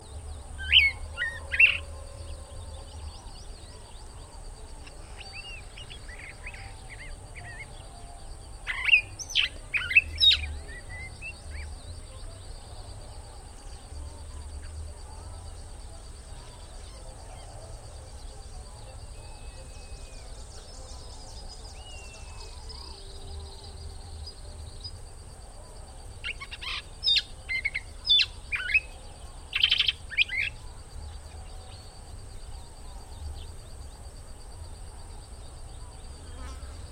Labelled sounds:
Curve-billed Thrasher (Toxostoma curvirostre)
- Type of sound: song
- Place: Presa de los carros, Cayehuacán, Axochiapan, Morelos, Mexico
- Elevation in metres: 1100
- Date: 2016-07-14 10:30
- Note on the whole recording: wildtronics mono amplified DR05 tripod Music in BG